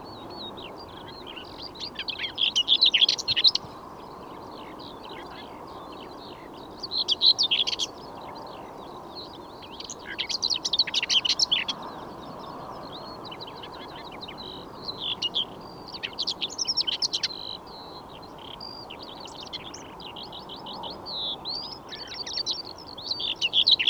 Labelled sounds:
Common Whitethroat (Curruca communis)
- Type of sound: song